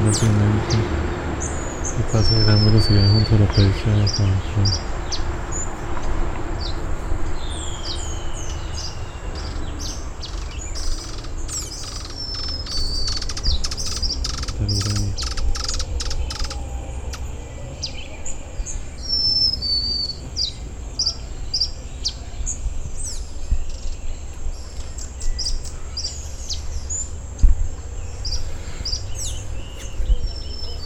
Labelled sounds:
Scaly-breasted Hummingbird (Phaeochroa cuvierii)
- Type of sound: song